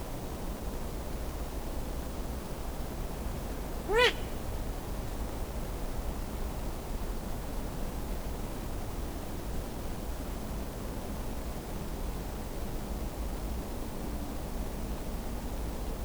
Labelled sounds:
Long-eared Owl (Asio otus)